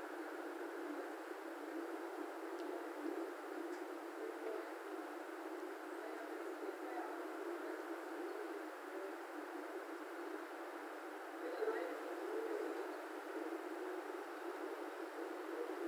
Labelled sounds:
Common Blackbird (Turdus merula)